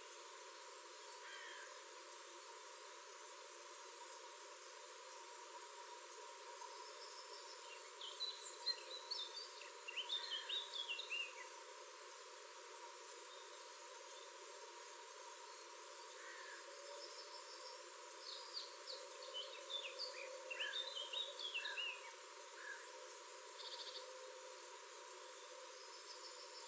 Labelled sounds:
Eurasian Blackcap (Sylvia atricapilla)
- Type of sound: song